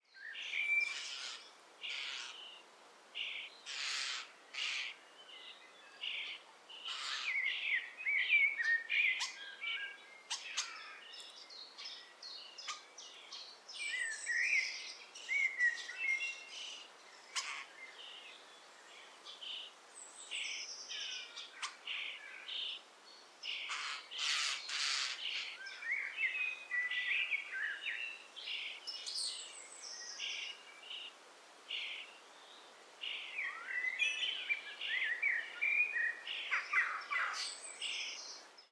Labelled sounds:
Common Starling (Sturnus vulgaris)
- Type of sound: alarm call, begging call
- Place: Czerna, Gmina Żukowice, Powiat głogowski, Dolnośląskie, Poland
- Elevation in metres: 70
- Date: 2023-05-12 19:00